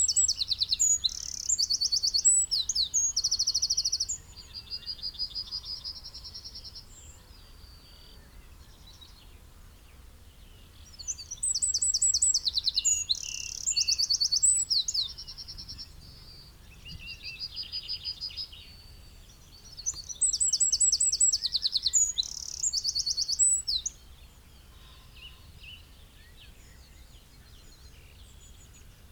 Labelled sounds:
Eurasian Wren (Troglodytes troglodytes)
- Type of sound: song